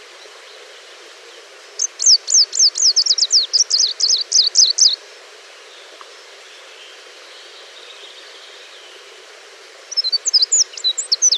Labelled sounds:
Greenish Warbler (Phylloscopus trochiloides)